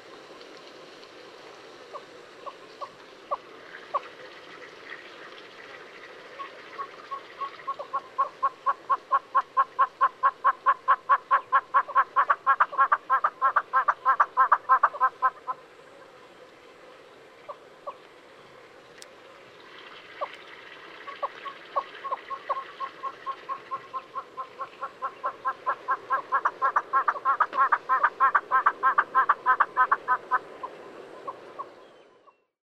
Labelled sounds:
Southern Yellow-billed Hornbill (Tockus leucomelas)
- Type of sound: song